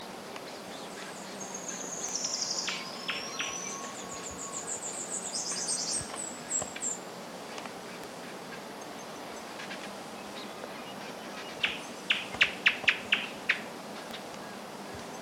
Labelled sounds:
Ruddy Tody-Flycatcher (Poecilotriccus russatus)
- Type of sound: call
- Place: Upper escalera, Bolivar, Venezuela
- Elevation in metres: 1000
- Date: 2002-07-27 08:00
- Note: ID certainty 80%. (Archiv. tape 154 side A track 19 seq. A)